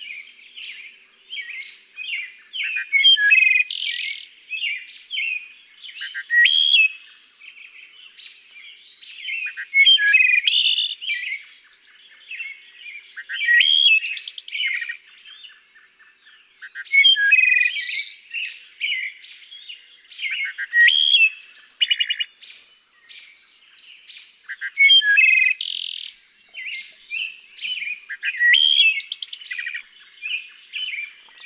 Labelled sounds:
Wood Thrush (Hylocichla mustelina)
- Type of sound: dawn song